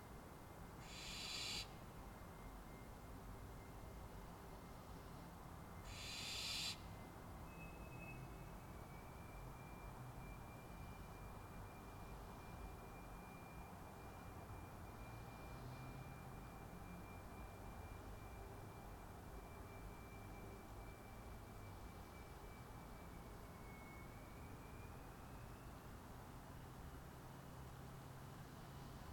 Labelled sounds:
Western Barn Owl (Tyto alba)